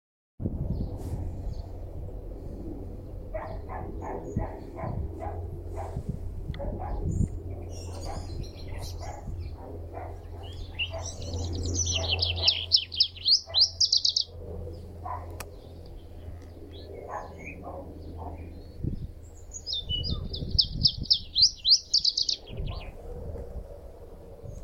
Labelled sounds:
Iberian Chiffchaff (Phylloscopus ibericus)
- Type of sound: song
- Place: An Leithrinn Mhòr, Cataibh, Na Gaidhealtachd, Scotland, United Kingdom
- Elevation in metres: 10
- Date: 2019-05-17 08:00
- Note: Singing male, recorded as a rare vagrant